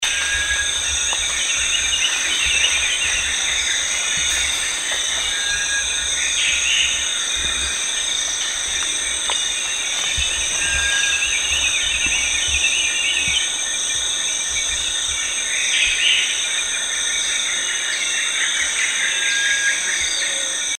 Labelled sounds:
Brown Illadopsis (Illadopsis fulvescens)
- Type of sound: song
- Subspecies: iboensis
- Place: Korup National Park, Cameroon
- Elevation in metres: 100
- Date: 2012-03-30
- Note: Distant bird, thin, rising whistle